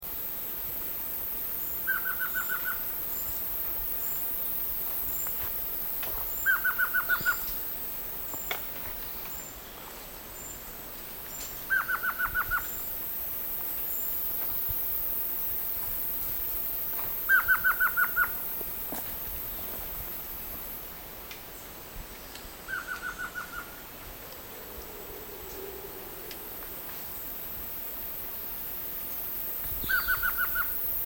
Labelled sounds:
Black Antshrike (Thamnophilus nigriceps)
- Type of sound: call
- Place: Lago Bayano, Panama
- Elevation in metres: 50
- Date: 2009-03-29 10:00